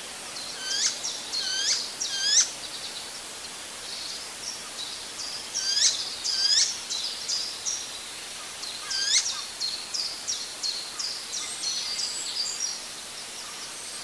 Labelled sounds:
Icterine Warbler (Hippolais icterina)